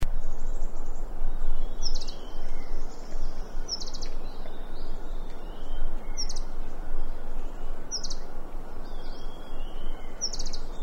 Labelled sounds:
Ultramarine Flycatcher (Ficedula superciliaris)
- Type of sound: song
- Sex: male
- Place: Mandala Pass, Arunachal Pradesh, India
- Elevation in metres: 2000
- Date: 2011-04-15 09:50